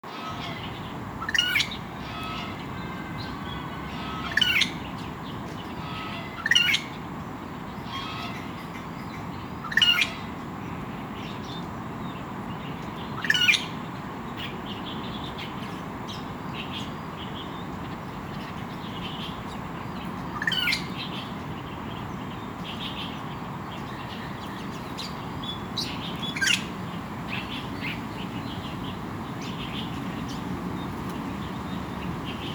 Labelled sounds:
Grey Treepie (Dendrocitta formosae)
- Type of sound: call
- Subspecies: formosae
- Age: adult
- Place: Daan Forest Park, Taipei City, Taiwan
- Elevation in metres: 10
- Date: 2021-02-11 12:47